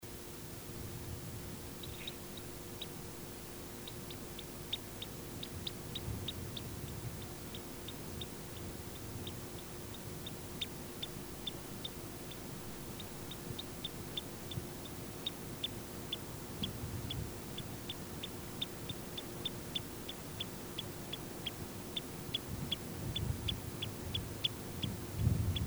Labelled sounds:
Cordilleran Canastero (Asthenes modesta)
- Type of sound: call
- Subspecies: proxima
- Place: Peru Ayacucho: near Señal Cerro Palmaderas W Pampa Galeras, Peru
- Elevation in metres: 3910
- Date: 1987-03-11